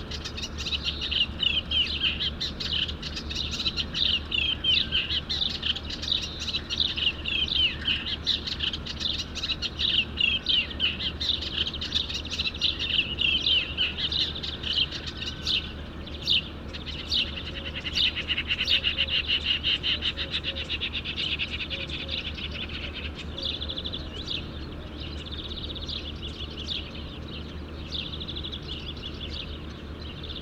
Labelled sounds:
Eastern Olivaceous Warbler (Iduna pallida)
- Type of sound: song